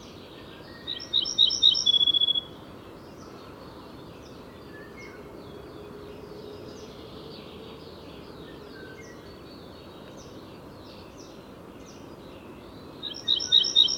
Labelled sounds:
Ortolan Bunting (Emberiza hortulana)
- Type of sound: song